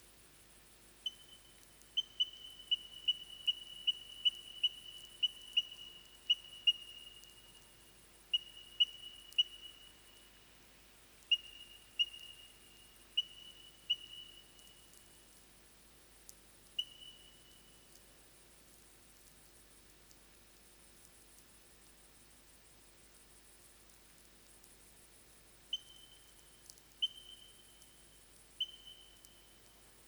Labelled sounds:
Little Grebe (Tachybaptus ruficollis)
- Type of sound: call, flight call, nocturnal flight call
- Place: Nyköping Municipality, Södermanlands län, Sweden
- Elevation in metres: 30
- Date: 2020-07-21 01:34